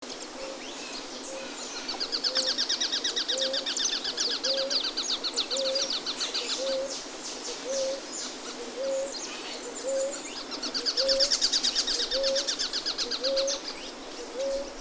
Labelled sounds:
Rufous-fronted Thornbird (Phacellodomus rufifrons)
- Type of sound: song
- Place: Montanha, Espírito Santo, Brazil
- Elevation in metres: 190
- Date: 2018-02-27 15:00
- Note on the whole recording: FCF2410 - Fonoteca Casa da Floresta